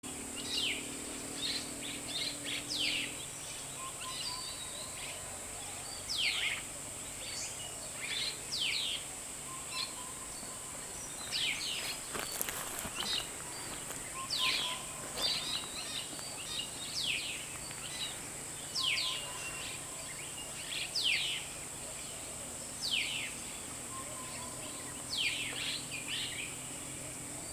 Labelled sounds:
Striated Swallow (Cecropis striolata)
- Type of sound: call
- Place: Tatkon, Yamethin, Naypyidaw Union Territory, Myanmar
- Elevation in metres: 440
- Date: 2015-10-27 08:30